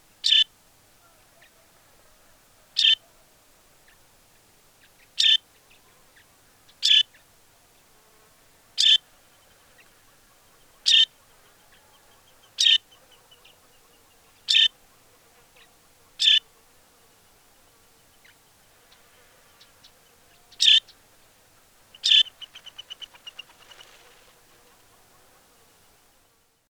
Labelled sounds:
Great Grey Shrike (Lanius excubitor)
- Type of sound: song